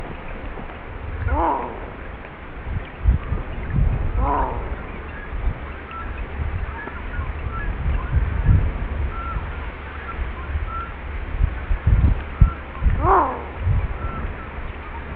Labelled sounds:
Least Bittern (Ixobrychus exilis)
- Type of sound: call
- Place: El Puente (near Villa Carino), Guarayos, Departamento de Santa Cruz, Bolivia
- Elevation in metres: 220
- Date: 2021-05-02 14:05